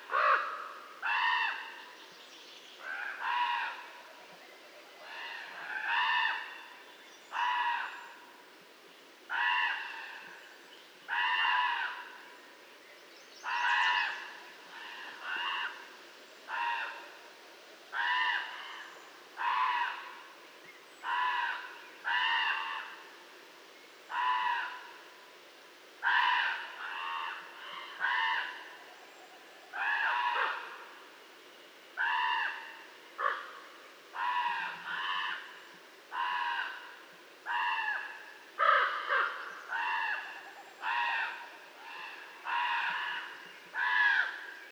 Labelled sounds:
Northern Raven (Corvus corax)
- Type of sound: call